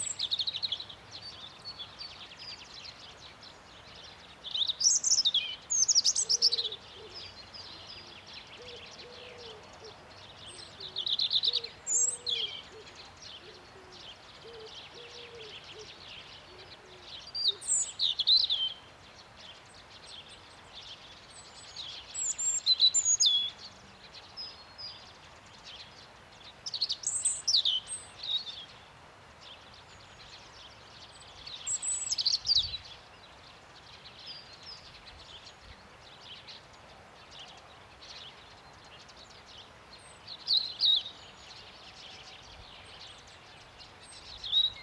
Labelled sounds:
European Robin (Erithacus rubecula)
- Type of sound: song
- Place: Bratislava, Bratislava IV, Bratislavský kraj, Slovakia
- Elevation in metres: 140
- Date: 2023-03-09 09:00